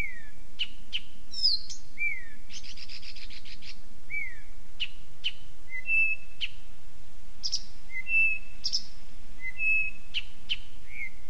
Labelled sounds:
Blyth's Reed Warbler (Acrocephalus dumetorum)
- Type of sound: song